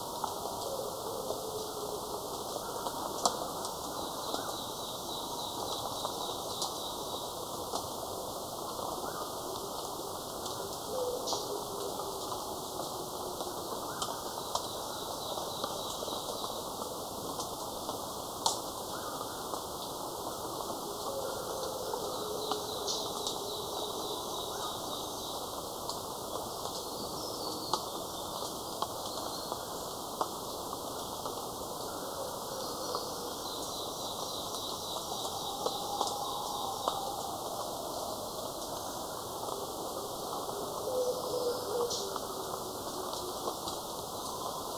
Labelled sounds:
Eastern Bronze-naped Pigeon (Columba delegorguei)
- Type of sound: song
- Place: Suni camp, Chita Forest, southern Udzungwa Scarp, Tanzania
- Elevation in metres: 1502
- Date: 2019-07-13 07:03